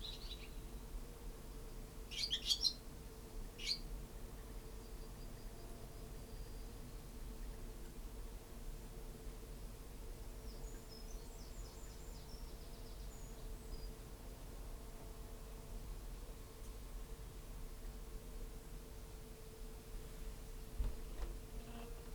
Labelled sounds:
Barn Swallow (Hirundo rustica)
- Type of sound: call